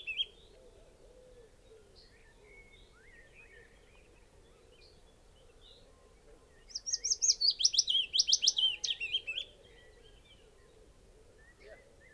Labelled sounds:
Willow Warbler (Phylloscopus trochilus)
- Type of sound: song